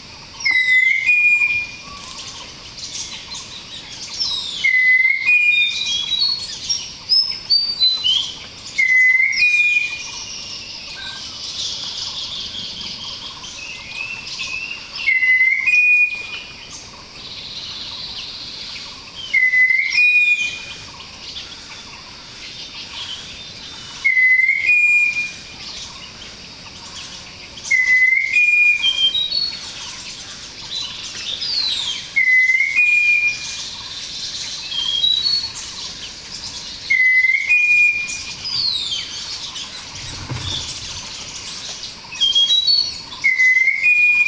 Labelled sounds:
Marbled Wren-Babbler (Turdinus marmoratus)
- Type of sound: song